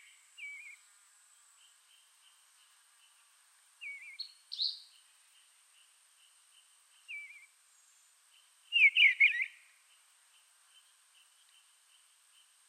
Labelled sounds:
Eastern Bluebird (Sialia sialis)